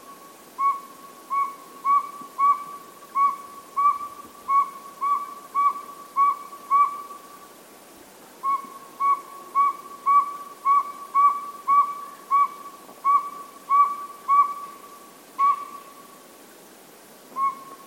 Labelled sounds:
Northern Saw-whet Owl (Aegolius acadicus)